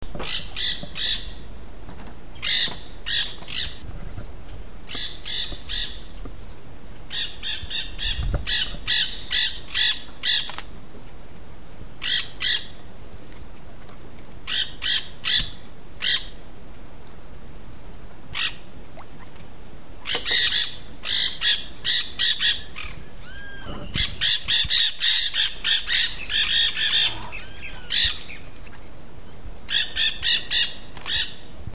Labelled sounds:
Nanday Parakeet (Aratinga nenday)
- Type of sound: call
- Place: Pantanal do Miranda - MS, Brazil
- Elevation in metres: 100
- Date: 2010-05-20 15:44